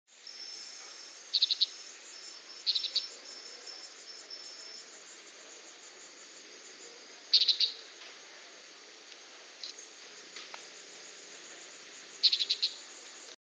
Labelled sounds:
Antillean Nighthawk (Chordeiles gundlachii)
- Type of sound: nocturnal flight call
- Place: San Jose de Feliciano, Feliciano, Entre Ríos, Argentina
- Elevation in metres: 70
- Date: 2021-12-14 21:30